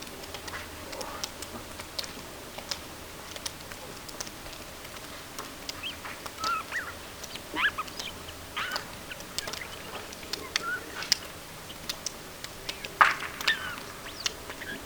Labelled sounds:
Siberian Jay (Perisoreus infaustus)